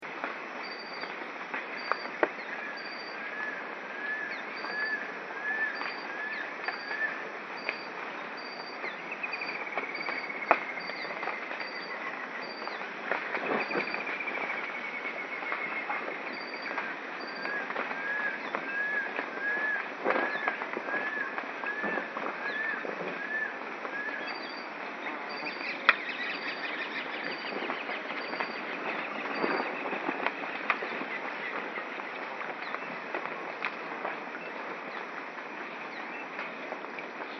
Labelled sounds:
Long-billed Woodcreeper (Nasica longirostris)
- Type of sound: song
- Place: Andrew's Camp, Noel Kempff Mercado NP, Santa Cruz, Bolivia
- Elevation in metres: 200
- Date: 1994-03-07 5:50
- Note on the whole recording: At dawn. Dripping water